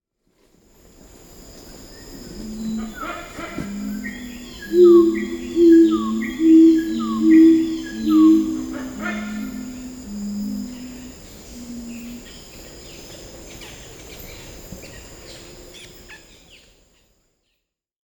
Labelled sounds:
Goliath Coucal (Centropus goliath)
- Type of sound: song
- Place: Weda, Central Halmahera, North Maluku, Indonesia
- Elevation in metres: 80
- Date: 2019-09-01 09:30